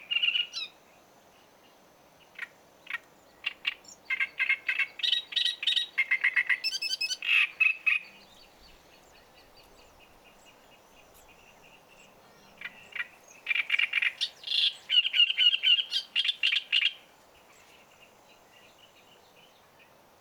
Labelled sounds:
Great Reed Warbler (Acrocephalus arundinaceus)
- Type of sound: song